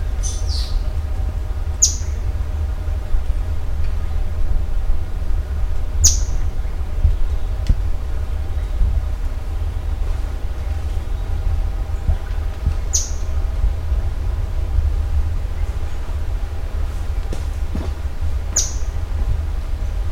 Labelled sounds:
Flavescent Flycatcher (Myiophobus flavicans)
- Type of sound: song